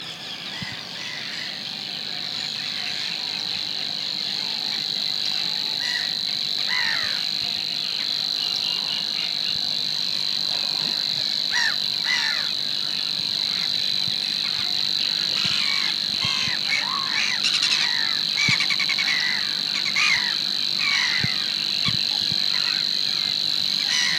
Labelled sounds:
Savi's Warbler (Locustella luscinioides)
- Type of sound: song
- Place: Gampelen, Erlach, Bern, Switzerland
- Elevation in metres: 440
- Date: 2018-05-21 07:30